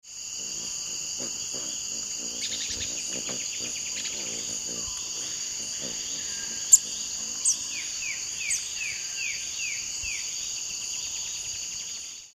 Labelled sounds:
Reddish Hermit (Phaethornis ruber)
- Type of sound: call
- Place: crique Limonade amont, Saül, French Guiana
- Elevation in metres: 210
- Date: 2008-03-02 10:15